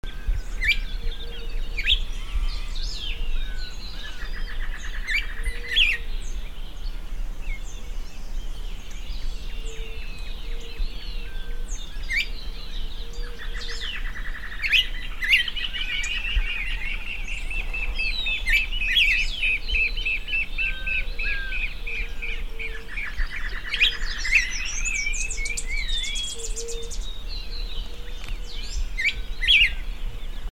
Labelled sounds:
Golden Grosbeak (Pheucticus chrysogaster)
- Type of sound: song
- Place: Quebrada Shambo, Zona Reservada Laquipampa, Ferrenafe, Lambayeque, Peru
- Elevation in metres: 1400
- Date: 2006-02-18 9:08